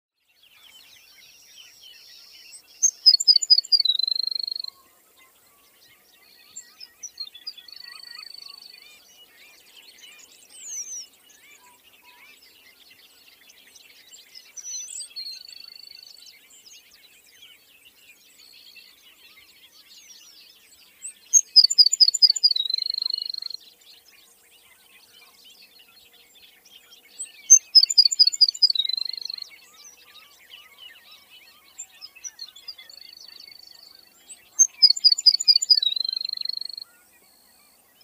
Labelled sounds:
Baird's Sparrow (Centronyx bairdii)
- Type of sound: song
- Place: Medicine Lake National Wildlife Refuge, Sheridan County, Montana, United States
- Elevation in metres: 600
- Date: 2015-05-28 07:42